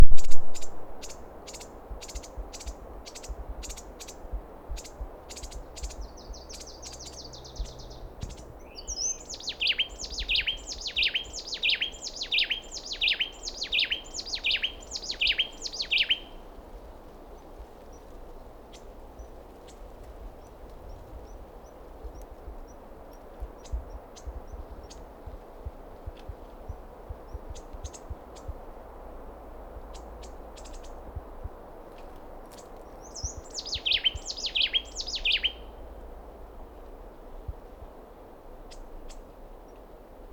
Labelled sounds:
Cabanis's Wren (Cantorchilus modestus)
- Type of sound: call, song
- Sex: female, male
- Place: Cayo; Mountain Pine Ridge Forest Reserve, Cooma Cairn Road, Belize
- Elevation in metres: 535
- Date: 2016-05-11 10:30
- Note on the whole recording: Duet and calls. Sparse, open pine forest with dense understory. Same pair as XC319020, XC319021, XC319023, XC319025, XC319026. Setophaga graciae at 0:06 and 0:45. Field Number: BZ2016 JRS 049